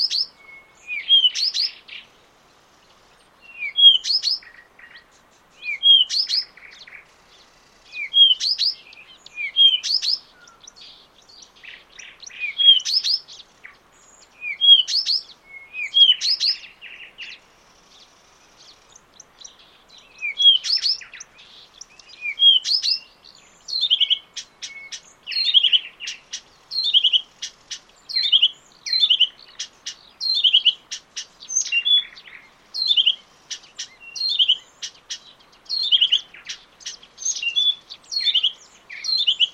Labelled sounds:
Blyth's Reed Warbler (Acrocephalus dumetorum)
- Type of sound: song